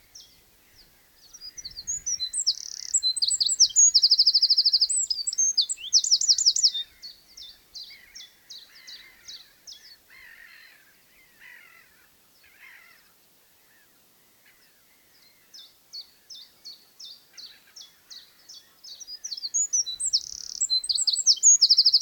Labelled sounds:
Eurasian Wren (Troglodytes troglodytes)
- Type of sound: song